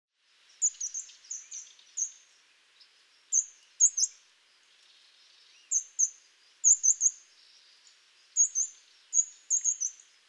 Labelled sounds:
Thorn-tailed Rayadito (Aphrastura spinicauda)
- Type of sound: call
- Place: Reserva Nacional Altos de Lircay, VII Región, Chile
- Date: 2018-12-01 07:30